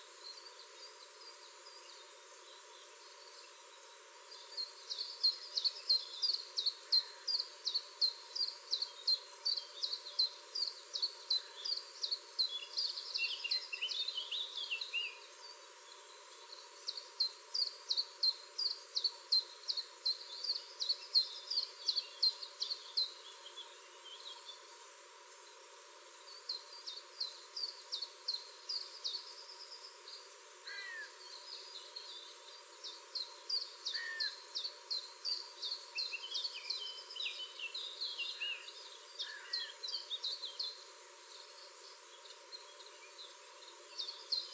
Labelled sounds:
Eurasian Blackcap (Sylvia atricapilla)
- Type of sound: song